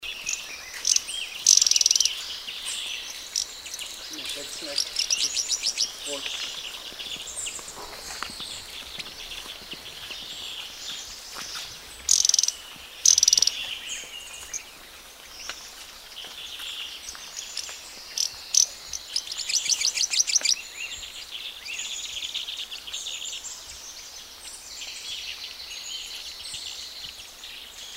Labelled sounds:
Ward's Flycatcher (Pseudobias wardi)
- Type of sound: song
- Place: Andasibe, Perinet, Toamasina, Madagascar
- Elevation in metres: 950
- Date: 2013-12-20 10:30